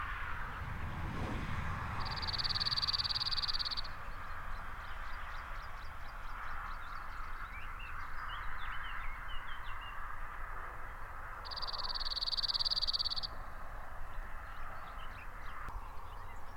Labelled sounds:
Cirl Bunting (Emberiza cirlus)
- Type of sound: song
- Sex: male
- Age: adult
- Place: Arrondissement de Rochefort (near Saint-Denis-d'Oléron), Charente-Maritime, Nouvelle-Aquitaine, France
- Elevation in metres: 0
- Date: 2022-07-02 06:30